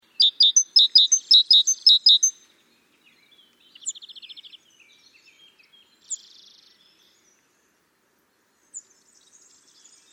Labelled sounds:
Great Tit (Parus major)
- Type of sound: song
- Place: Coll del Bruc, Anoia, Catalunya, Spain
- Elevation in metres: 650
- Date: 2017-03-29 08:40
- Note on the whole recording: Emberiza cirlus, calls : 0:03, 0:06, 0:09